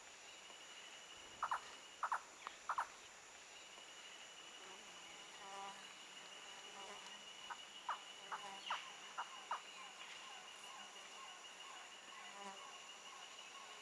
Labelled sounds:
Manu Antbird (Cercomacra manu)
- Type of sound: call, subsong
- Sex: female, male
- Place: Extrema, Bolivia
- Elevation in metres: 260
- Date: 2022-12-17 08:01